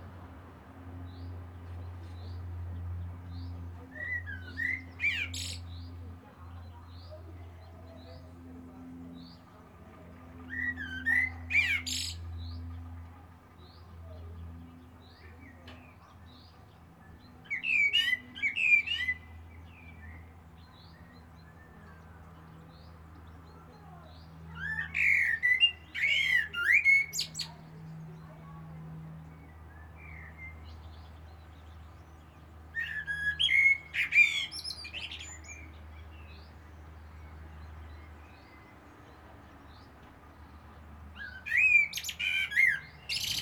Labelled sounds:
Common Blackbird (Turdus merula)
- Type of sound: song